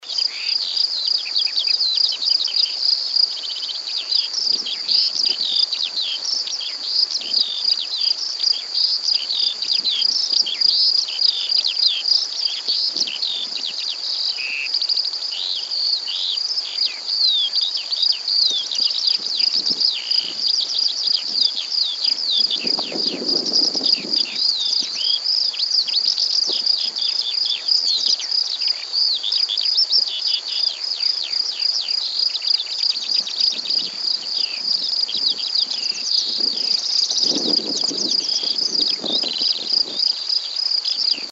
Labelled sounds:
Eurasian Skylark (Alauda arvensis)
- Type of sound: song
- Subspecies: arvensis
- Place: Domaine du Rey, Lignairolles, France
- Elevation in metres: 225
- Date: 2008-05-08
- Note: sorry about the cricket